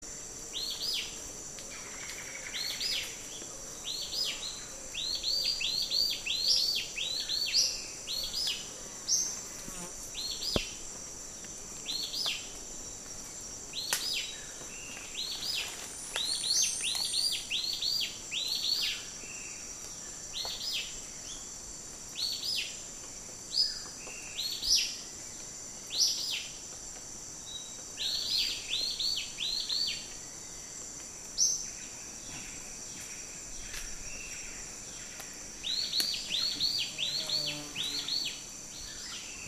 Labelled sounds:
Dot-backed Antbird (Hylophylax punctulatus)
- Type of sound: song
- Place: Rio Caucayà, Puerto Leguízamo, Putumayo, Colombia
- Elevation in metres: 190
- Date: 2016-01-30 08:30